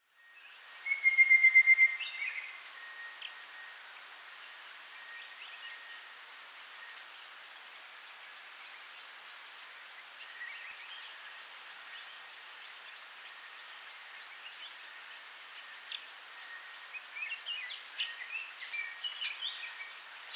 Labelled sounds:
Buff-chested Babbler (Cyanoderma ambiguum)
- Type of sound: song
- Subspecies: adjunctum
- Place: Naka - Phapoungkham, Vientiane Province, Laos
- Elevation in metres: 280
- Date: 2021-01-09 07:30
- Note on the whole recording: Singing from dense bamboo stand; assumed to be this species rather than Rufous-capped Babbler